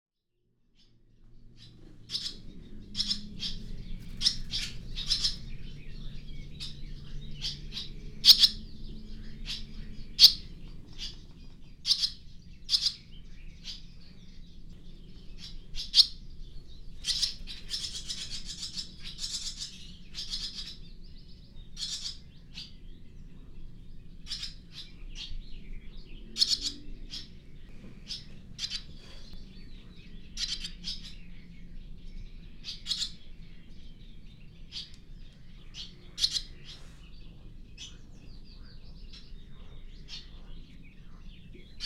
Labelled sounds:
Barn Swallow (Hirundo rustica)
- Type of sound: begging call, call
- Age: juvenile
- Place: Hijken, Midden-Drenthe, Drenthe, Netherlands
- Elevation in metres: 20
- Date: 2022-06-26 8:15